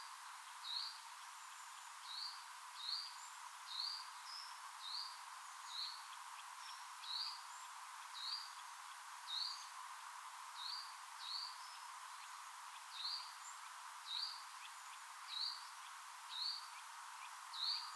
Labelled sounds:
Coal Tit (Periparus ater)
- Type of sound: alarm call